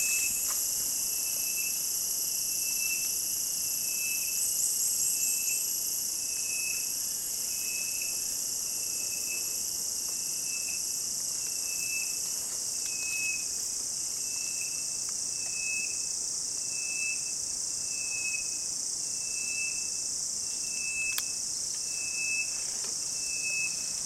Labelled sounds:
Yellow-breasted Tailorbird (Orthotomus samarensis)
- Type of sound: song
- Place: Rajah Sikatuna NP, Bohol, Philippines
- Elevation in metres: 380
- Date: 2014-03-19 10:00